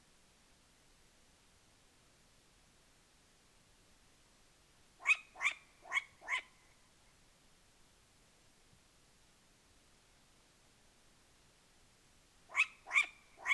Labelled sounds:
Long-eared Owl (Asio otus)
- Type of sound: alarm call